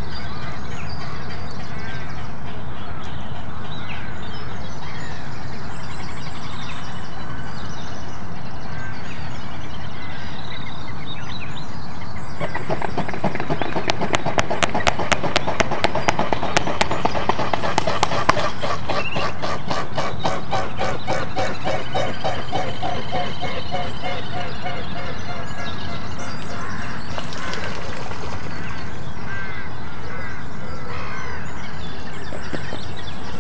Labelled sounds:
Mute Swan (Cygnus olor)